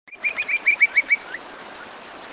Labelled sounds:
Campo Flicker (Colaptes campestris)
- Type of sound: song
- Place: São Domingos, State of Goiás, Brazil
- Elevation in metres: 747
- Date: 2014-08-20 09:45